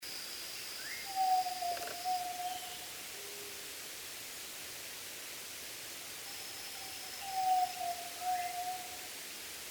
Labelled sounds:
Yellow-legged Tinamou (Crypturellus noctivagus)
- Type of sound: song
- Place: Sítio do Cervo, Miracatú-SP, Brazil
- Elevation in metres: 50
- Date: 2007-09-08 08:00
- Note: Calling constantly across forest throughout spring and summer